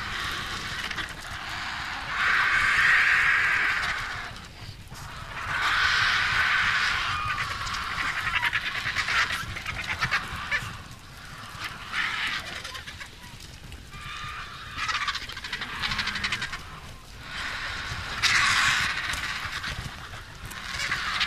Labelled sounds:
Griffon Vulture (Gyps fulvus)
- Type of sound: call